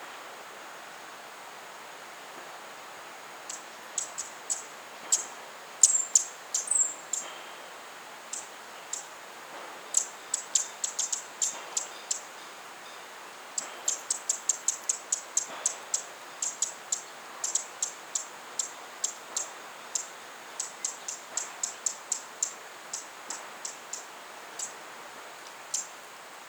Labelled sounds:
Pale-billed Flowerpecker (Dicaeum erythrorhynchos)
- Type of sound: call